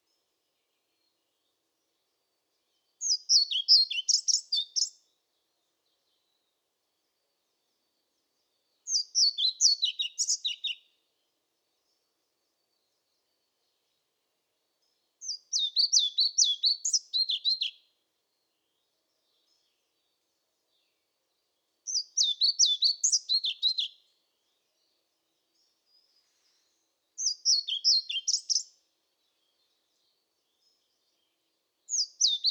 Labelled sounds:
European Pied Flycatcher (Ficedula hypoleuca)
- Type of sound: song